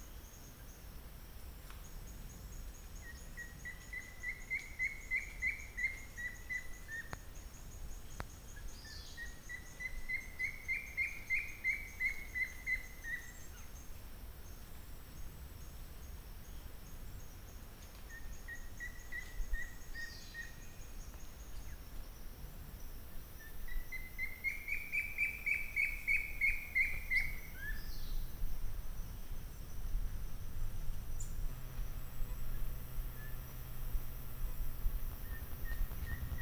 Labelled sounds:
Cocoa Woodcreeper (Xiphorhynchus susurrans)
- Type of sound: song